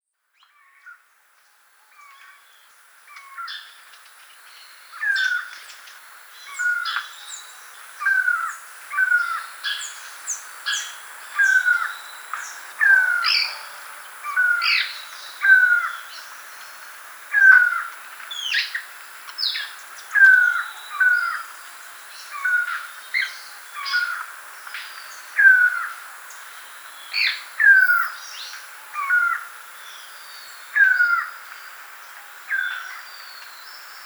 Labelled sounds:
Black-crowned Antshrike (Thamnophilus atrinucha)
- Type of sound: call
- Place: Snowy Cotinga House, Changuinola, Provincia de Bocas del Toro, Panama
- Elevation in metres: 40
- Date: 2023-12-12 12:18